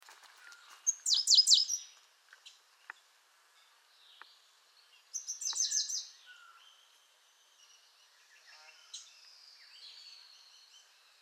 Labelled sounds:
Slate-throated Whitestart (Myioborus miniatus)
- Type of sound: song
- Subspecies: miniatus
- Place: Reserva de la Chara Pinta (Tufted Jay Preserve), Sinaloa, Mexico
- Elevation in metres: 2100
- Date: 2019-04-20 11:54